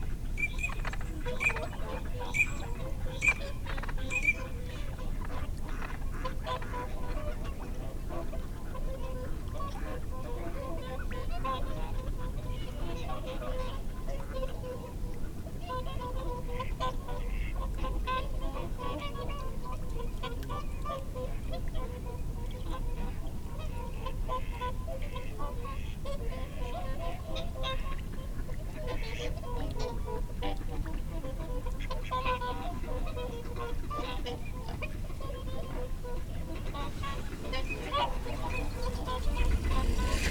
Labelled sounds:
Whooper Swan (Cygnus cygnus)